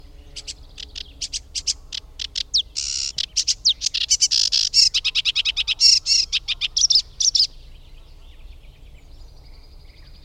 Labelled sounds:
Sedge Warbler (Acrocephalus schoenobaenus)
- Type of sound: song
- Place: Skedviken, Norrtälje, Uppland, Sweden
- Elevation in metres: 10
- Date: 2021-05-14 10:10